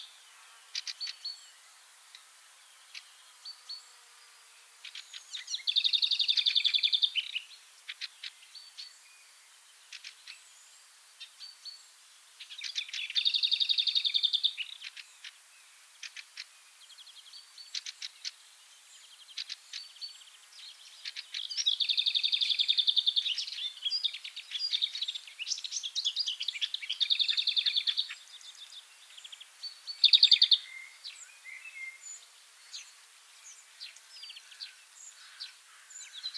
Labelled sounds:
Lesser Whitethroat (Curruca curruca)
- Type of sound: song